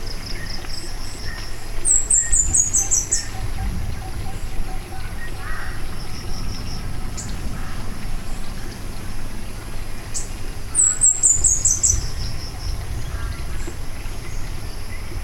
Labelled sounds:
Orange-bellied Flowerpecker (Dicaeum trigonostigma)
- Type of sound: call